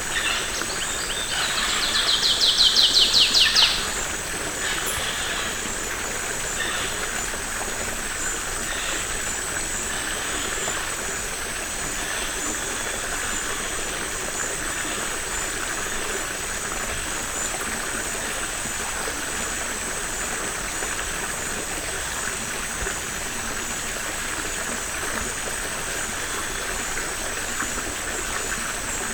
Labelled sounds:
Buff-rumped Warbler (Myiothlypis fulvicauda)